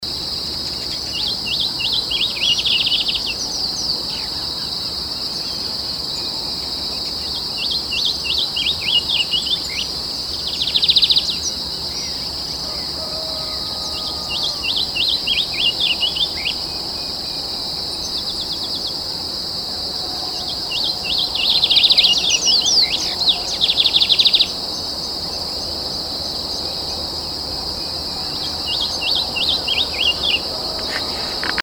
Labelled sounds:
Southern Yellowthroat (Geothlypis velata)
- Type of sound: song
- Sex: male
- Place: Ribeirão Vermelho, Minas Gerais, Brazil
- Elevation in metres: 750
- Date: 2014-01-08 07:30